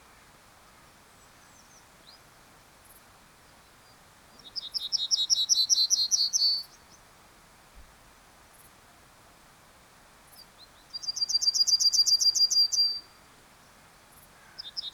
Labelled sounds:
Yellowhammer (Emberiza citrinella)
- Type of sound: song